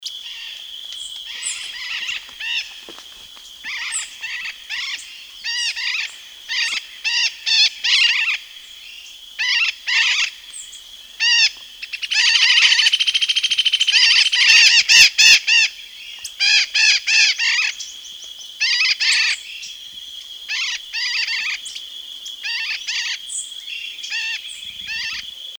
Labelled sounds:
Blue-winged Macaw (Primolius maracana)
- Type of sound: flight call
- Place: Açude da Concórdia - Valença - RJ, Brazil
- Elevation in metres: 480
- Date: 2016-05-27 07:15